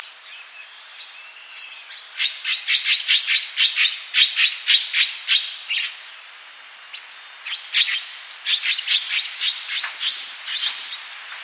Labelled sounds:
Blue-headed Parrot (Pionus menstruus)
- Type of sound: flight call
- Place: Roura, Beauséjour, French Guiana
- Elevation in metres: 0
- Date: 2018-04-19 09:00